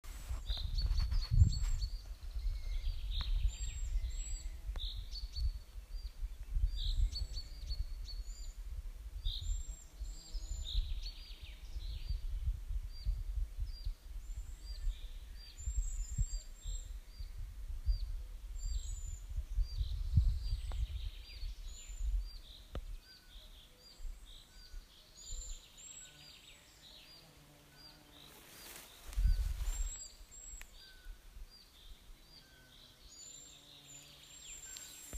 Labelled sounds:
Eurasian Pygmy Owl (Glaucidium passerinum)
- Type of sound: begging call, song
- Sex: female, male
- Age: juvenile
- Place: Gmina Białowieża (near Czerlonka), hajnowski, podlaskie, Poland
- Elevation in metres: 180
- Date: 2017-06-10 10:00
- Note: Day of leaving the nest-hole by juveniles